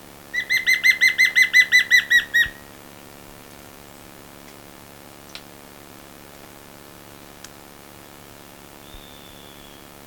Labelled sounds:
Western Fire-eye (Pyriglena maura)
- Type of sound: song
- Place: Canaan - Ratachal 1, Peru
- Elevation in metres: 2100
- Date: 2022-07-07 07:00